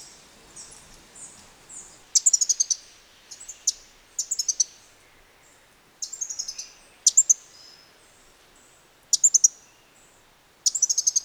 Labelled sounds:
African Dusky Flycatcher (Muscicapa adusta)
- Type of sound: song